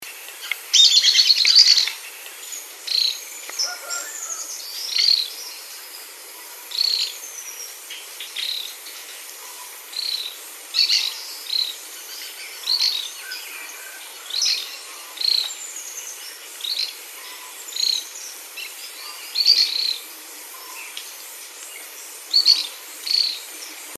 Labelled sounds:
Southern Beardless Tyrannulet (Camptostoma obsoletum)
- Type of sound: call, song
- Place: Arredores rio Azuis, Aurora do Tocantins, Tocantins, Brazil
- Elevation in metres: 460
- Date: 2019-09-13 08:00